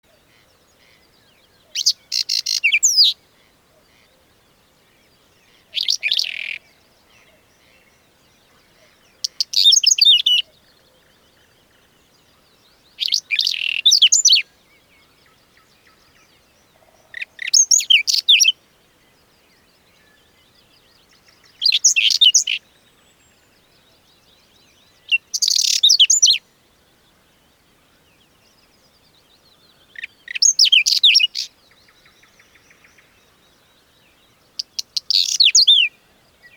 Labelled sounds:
Whinchat (Saxicola rubetra)
- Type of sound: song
- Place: Kilemarskiy Rayon, Mari El Republic, Russian Federation
- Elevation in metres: 90
- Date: 2018-05-17 04:00